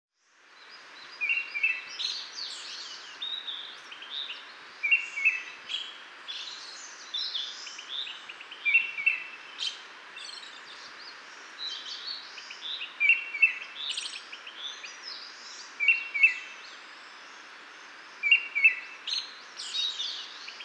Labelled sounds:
Brown-headed Thrush (Turdus chrysolaus)
- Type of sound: song
- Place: Oketo Lake forest, Hokkaido, Japan
- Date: 2015-06-02 5:00